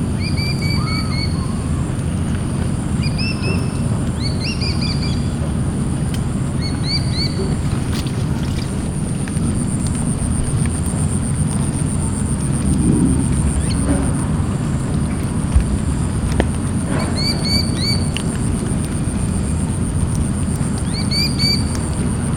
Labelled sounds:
Little Grebe (Tachybaptus ruficollis)
- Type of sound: call
- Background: Common Flameback Woodpecker (Dinopium javanense)
- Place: Lorong Halus Wetlands, Singapore
- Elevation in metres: 10
- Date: 2018-12-31 18:00